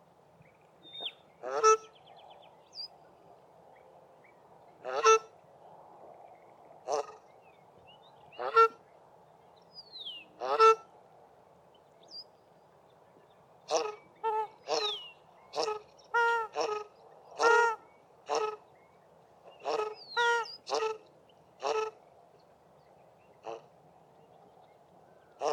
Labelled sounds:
South African Shelduck (Tadorna cana)